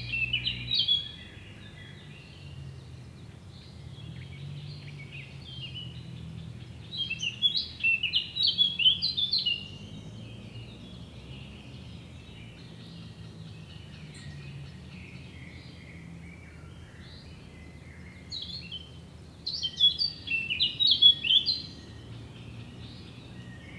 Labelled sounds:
Eurasian Blackcap (Sylvia atricapilla)
- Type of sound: song